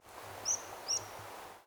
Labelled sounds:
Water Pipit (Anthus spinoletta)
- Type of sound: flight call
- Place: Kõruse, Saaremaa Parish, Saare County, Estonia
- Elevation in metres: 0
- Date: 2024-01-14 12:00
- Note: 4th observation for Estonia